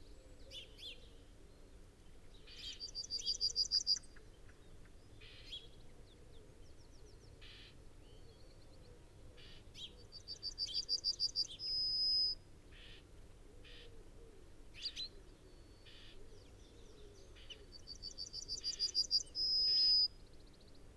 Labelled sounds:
Yellowhammer (Emberiza citrinella)
- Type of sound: song